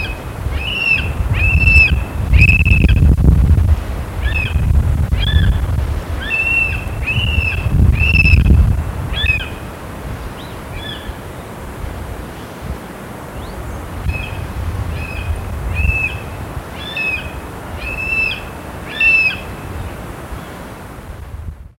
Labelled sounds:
Black-and-chestnut Eagle (Spizaetus isidori)
- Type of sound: begging call